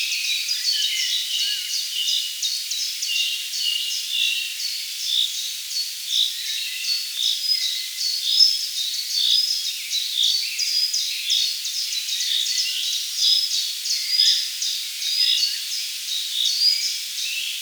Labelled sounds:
Collared Flycatcher (Ficedula albicollis)
- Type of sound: alarm call